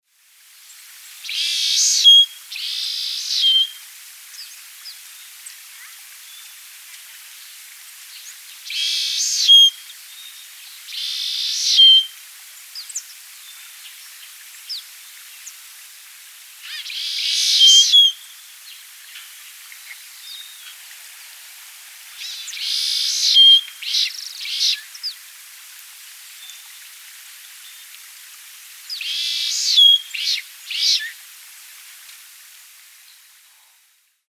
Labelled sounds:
Mourning Sierra Finch (Phrygilus fruticeti)
- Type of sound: song
- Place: Putre, I Region, Chile
- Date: 2002-11-03